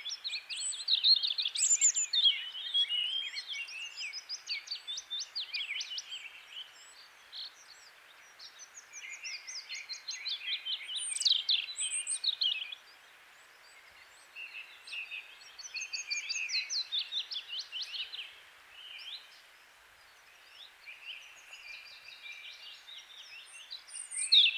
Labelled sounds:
European Robin (Erithacus rubecula)
- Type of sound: song